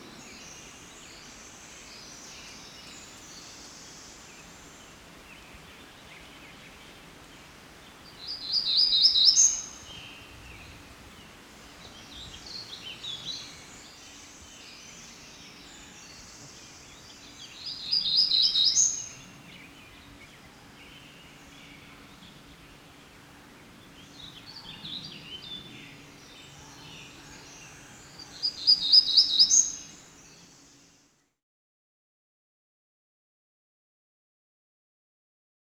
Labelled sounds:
Black-throated Grey Warbler (Setophaga nigrescens)
- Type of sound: song